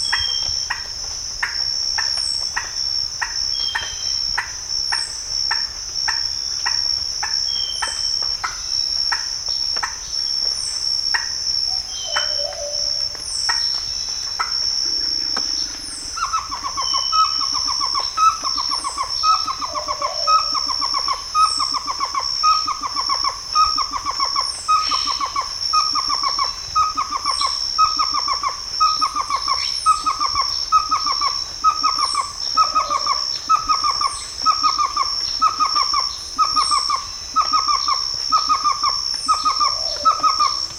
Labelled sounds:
Chestnut-headed Crake (Rufirallus castaneiceps)
- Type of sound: contact calls?
- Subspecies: coccineipes
- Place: Rio Bigal Reserve, Orellana, Ecuador
- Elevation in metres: 950
- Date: 2018-01-10 10:00